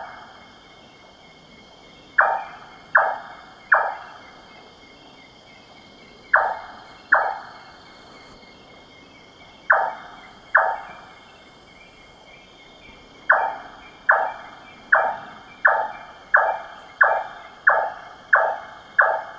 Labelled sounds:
Large-tailed Nightjar (Caprimulgus macrurus)
- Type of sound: song